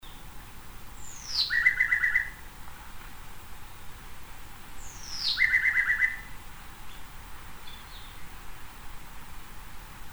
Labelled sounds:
White-breasted Wood Wren (Henicorhina leucosticta)
- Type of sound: song
- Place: Estacion La Pradera (parte alta), Municipio Don Matias, Antioquia, Colombia
- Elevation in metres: 1550
- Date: 2000-06-19 11:00